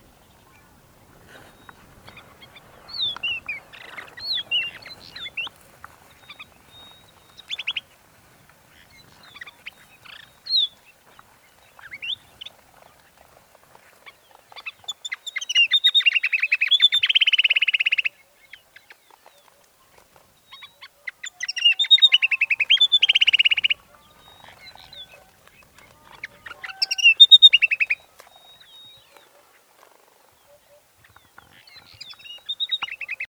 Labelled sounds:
Banded Parisoma (Curruca boehmi)
- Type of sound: song